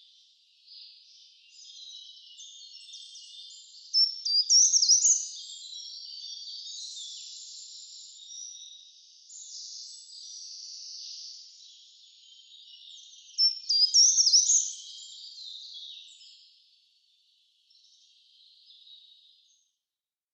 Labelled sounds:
Short-toed Treecreeper (Certhia brachydactyla)
- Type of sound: song